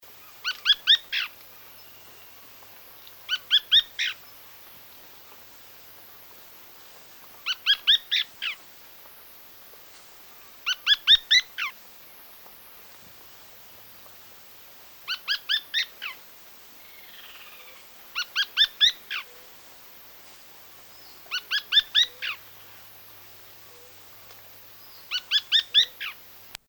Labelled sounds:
Rufous-breasted Spinetail (Synallaxis erythrothorax)
- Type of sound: song
- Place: Cockscomb Basin Jaguar Preserve, Dangriga Prov., Belize
- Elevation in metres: 70
- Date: 1994-03-16